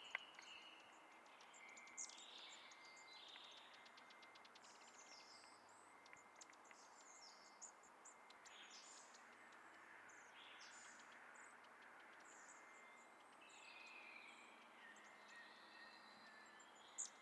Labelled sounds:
Long-tailed Tit (Aegithalos caudatus)
- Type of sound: call